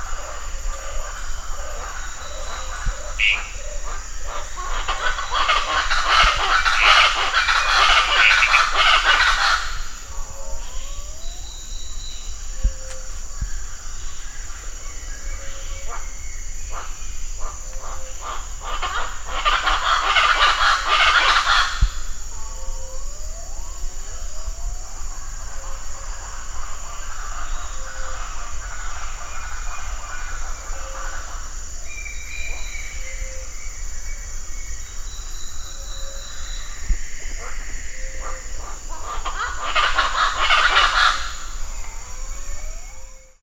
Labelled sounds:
Speckled Chachalaca (Ortalis guttata)
- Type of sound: song?